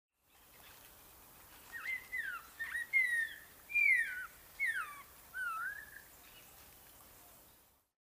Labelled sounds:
Audubon's Oriole (Icterus graduacauda)
- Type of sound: song
- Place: Salineno, Starr Co., TX, United States
- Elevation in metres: 60
- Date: 2016-12-22 09:55